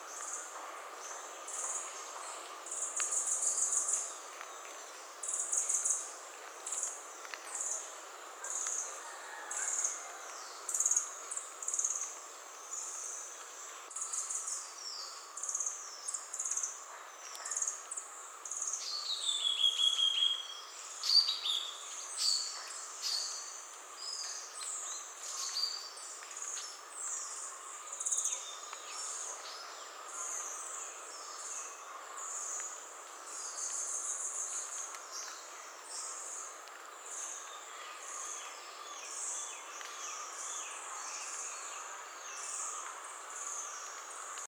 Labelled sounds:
Seychelles Paradise Flycatcher (Terpsiphone corvina)